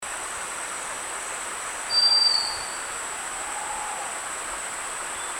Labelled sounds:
Berlepsch's Tinamou (Crypturellus berlepschi)
- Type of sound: song
- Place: Buenaventura, Valle del Cauca, Colombia
- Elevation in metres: 100
- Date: 2017-09-01 10:30